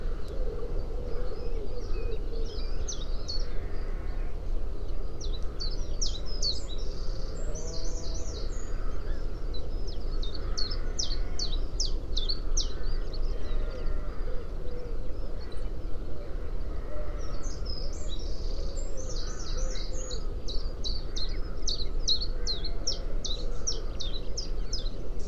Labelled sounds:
Common Chiffchaff (Phylloscopus collybita)
- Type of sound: flight call, song
- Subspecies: collybita
- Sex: male
- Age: adult
- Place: Tacumshin Lake (East End), County Wexford, Ireland
- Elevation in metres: 0
- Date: 2023-02-25 08:00
- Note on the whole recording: Singing close to the mike